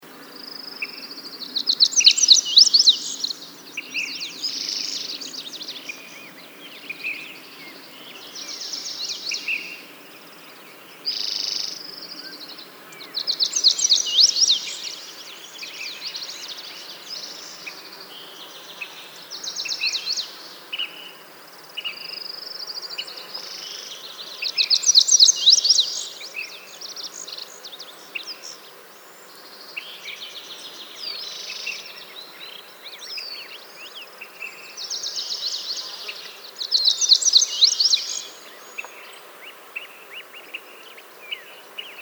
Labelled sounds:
Lazuli Bunting (Passerina amoena)
- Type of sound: song
- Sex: male
- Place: Blue Ridge Rd, Solano County, California, United States
- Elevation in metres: 750
- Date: 2023-05-19 07:02